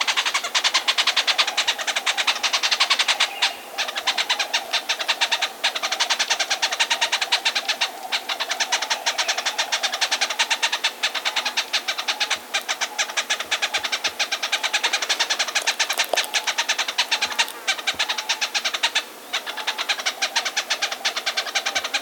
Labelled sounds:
Greater Honeyguide (Indicator indicator)
- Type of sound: call
- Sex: male
- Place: Bouna, Savanes, Ivory Coast
- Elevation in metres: 200
- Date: 2018-01-24 18:00
- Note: "guiding" call of a male